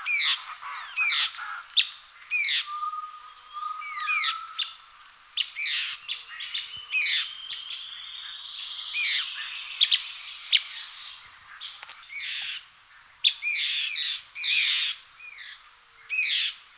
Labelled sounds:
Band-tailed Antbird (Hypocnemoides maculicauda)